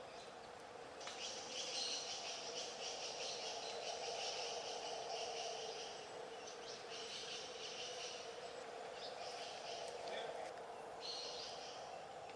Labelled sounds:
Golden-winged Parakeet (Brotogeris chrysoptera)
- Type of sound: flight call, song
- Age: adult
- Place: Núcleo da VALE - Carajás, Parauapebas-PA, Pará, Brazil
- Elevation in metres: 650
- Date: 2023-09-06 8:20
- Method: in the hand